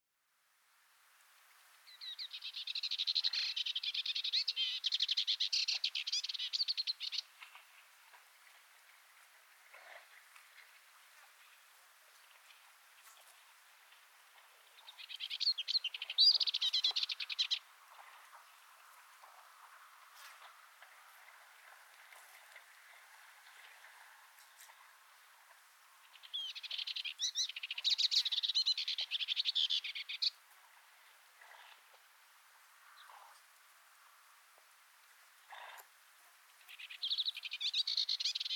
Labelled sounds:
Sykes's Warbler (Iduna rama)
- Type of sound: song
- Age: adult
- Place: Akzhar, Balkhash District, Almaty Province, Kazakhstan
- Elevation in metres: 380
- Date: 2023-06-09 13:00